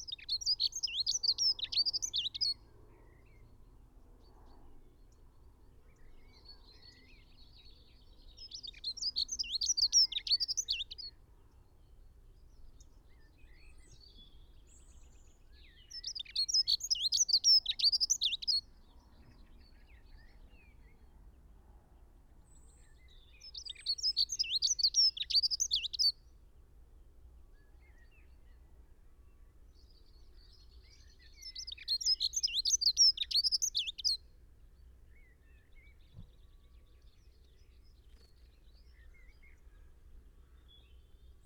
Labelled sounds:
Dunnock (Prunella modularis)
- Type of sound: song